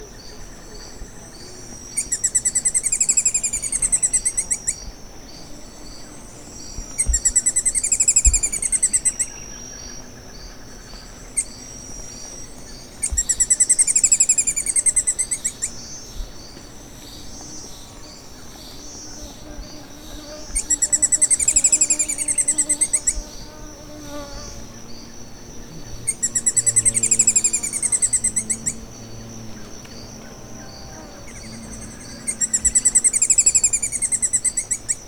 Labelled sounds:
Green-tailed Goldenthroat (Polytmus theresiae)
- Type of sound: song
- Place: c30 km N of Guayaramerin, Beni, BO, Bolivia
- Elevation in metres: 150
- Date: 2005-10-15 06:05
- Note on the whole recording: track T192. Habitat: Short stature dry forest. Weather: Overcast. Perch height: 2m. Distance to observer: 8m. Id-ed by: Voice+Sight. Sex of main vocalizer: M?. Number vocalizing: 1